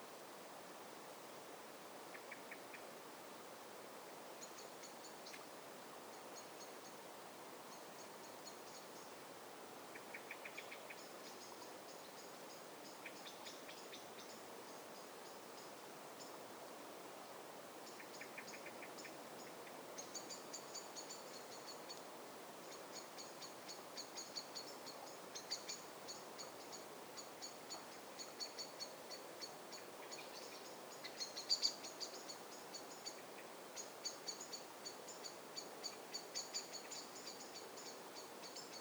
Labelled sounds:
Common Blackbird (Turdus merula)